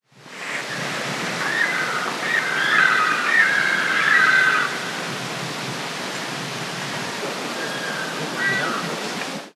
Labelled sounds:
Red-naped Ibis (Pseudibis papillosa)
- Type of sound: flight call
- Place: Bardiya National Park, Bardiya, Lumbini Province, Nepal
- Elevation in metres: 170
- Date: 2023-02-25 13:00
- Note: Poor recording of distant birds in flight